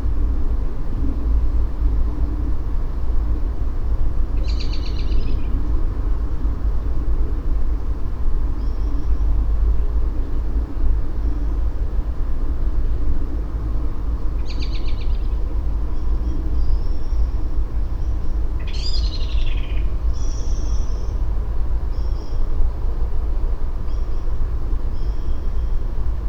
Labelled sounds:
Common Blackbird (Turdus merula)
- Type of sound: alarm call
- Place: Rosslare Harbour, Wexford, County Wexford, Ireland
- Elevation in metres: 20
- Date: 2023-11-11 07:00
- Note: Dawn argumentative call